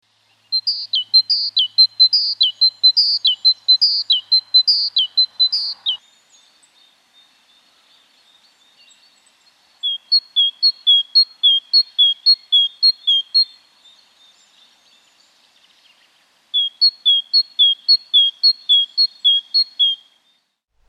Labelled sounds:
Great Tit (Parus major)
- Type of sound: song
- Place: Rutalahti, Asikkala, Finland
- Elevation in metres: 90
- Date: 1994-04-05